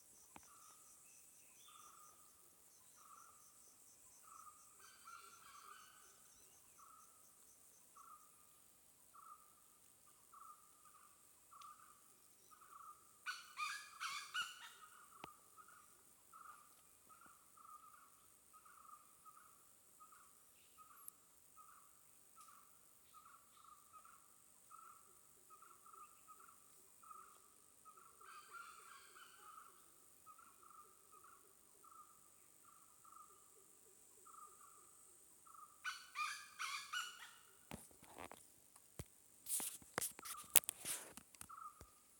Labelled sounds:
Grey Junglefowl (Gallus sonneratii)
- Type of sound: call